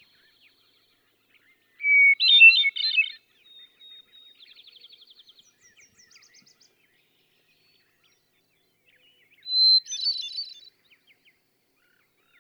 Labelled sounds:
Hermit Thrush (Catharus guttatus)
- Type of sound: song